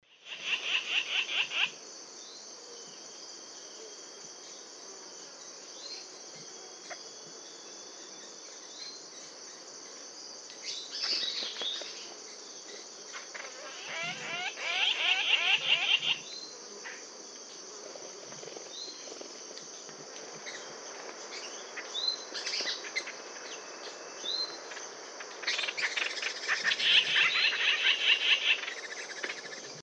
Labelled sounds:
Grey-olive Greenbul (Phyllastrephus cerviniventris)
- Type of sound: call
- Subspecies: schoutedeni
- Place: Mutinondo Wilderness, Northern Province, Zambia
- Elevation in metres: 1500
- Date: 2021-12-20